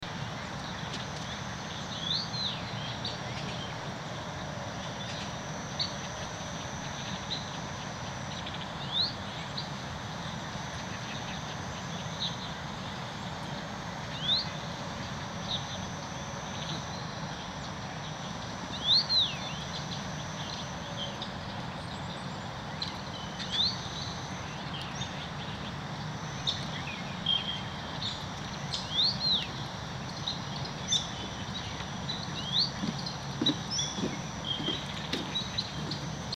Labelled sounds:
Common Rosefinch (Carpodacus erythrinus)
- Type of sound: song, subsong
- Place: Olympic Park, Beijing, China
- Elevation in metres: 40
- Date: 2022-09-16 07:00
- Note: sony A10 + omni mics